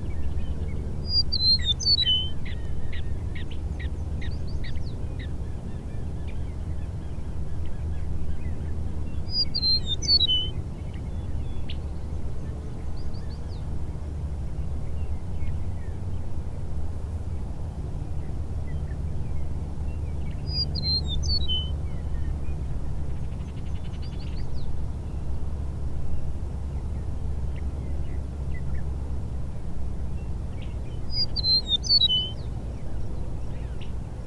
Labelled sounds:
Eastern Meadowlark (Sturnella magna)
- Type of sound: song